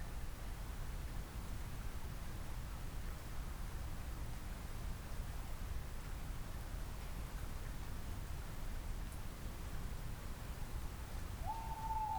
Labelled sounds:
Tawny Owl (Strix aluco)
- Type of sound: song